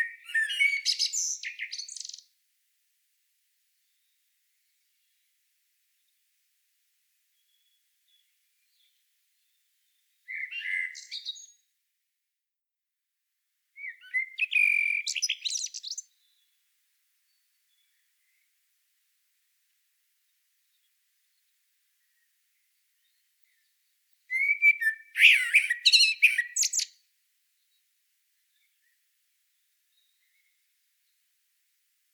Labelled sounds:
Common Blackbird (Turdus merula)
- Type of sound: song